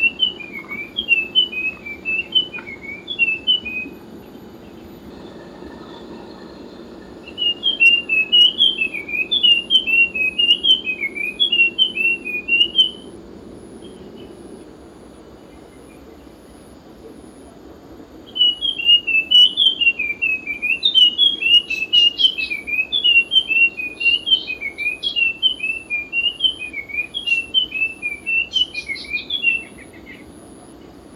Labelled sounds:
Puff-throated Babbler (Pellorneum ruficeps)
- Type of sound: song